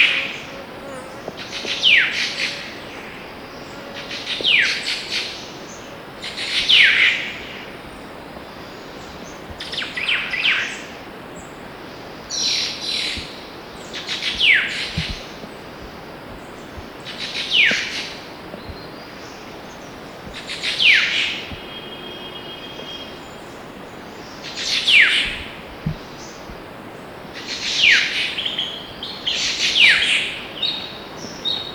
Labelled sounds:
Malia (Malia grata)
- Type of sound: call